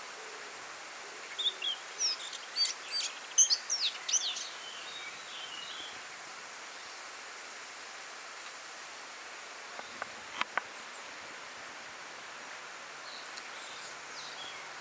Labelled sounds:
Eurasian Blackcap (Sylvia atricapilla)
- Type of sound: song